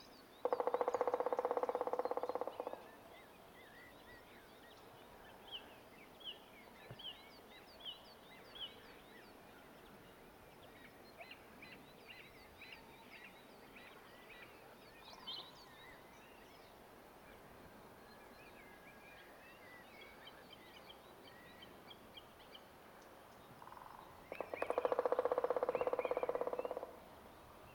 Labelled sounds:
Black Woodpecker (Dryocopus martius)
- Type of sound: drumming
- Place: Gmina Ścinawa, Powiat lubiński, Województwo dolnośląskie, Poland
- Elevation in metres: 110
- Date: 2020-03-03 09:00